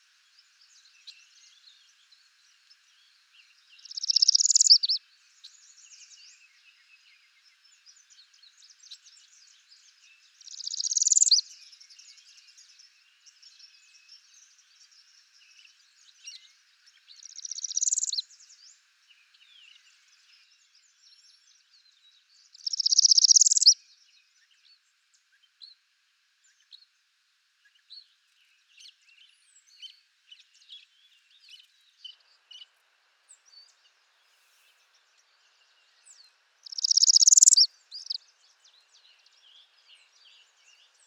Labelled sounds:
Northern Parula (Setophaga americana)